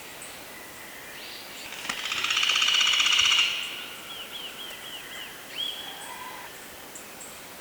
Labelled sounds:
Common Flameback (Dinopium javanense)
- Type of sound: call
- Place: Mae Ping National Park, Li District, Lamphun, Thailand
- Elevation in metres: 550
- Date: 2014-03-09 07:30
- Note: One in recently burned, tall deciduous forest along Thung Kik Road